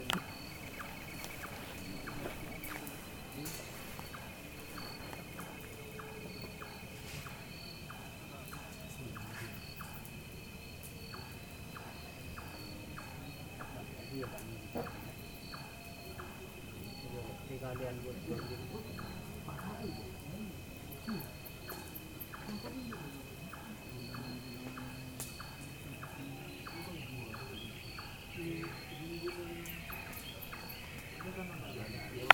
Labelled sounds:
Large-tailed Nightjar (Caprimulgus macrurus)
- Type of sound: call
- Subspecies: macrurus
- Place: Ijen, East Java, Indonesia
- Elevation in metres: 1400
- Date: 2017-09-05 17:30